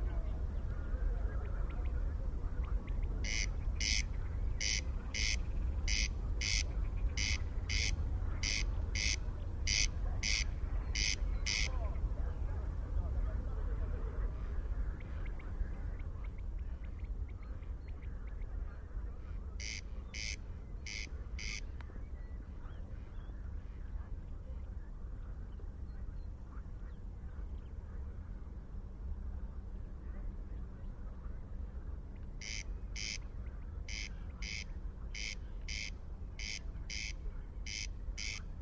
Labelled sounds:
Corn Crake (Crex crex)
- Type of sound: song